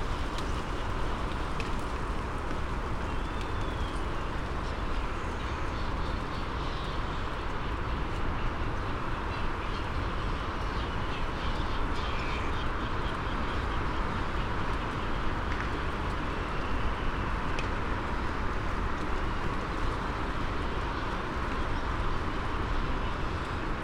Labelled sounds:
Bonin Petrel (Pterodroma hypoleuca)